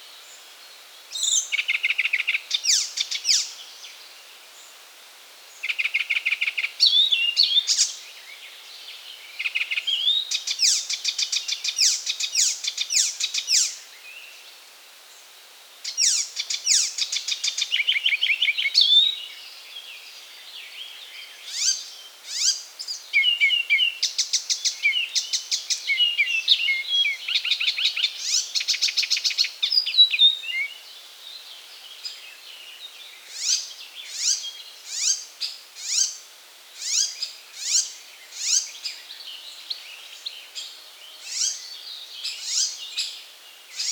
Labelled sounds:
Icterine Warbler (Hippolais icterina)